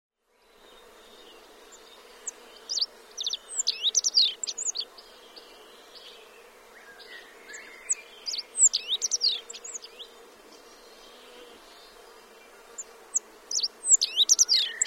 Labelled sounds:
Rock Bunting (Emberiza cia)
- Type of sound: song
- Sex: male
- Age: adult
- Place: Khornabuji, Kakheti, Georgia
- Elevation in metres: 800
- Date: 2022-05-11 09:30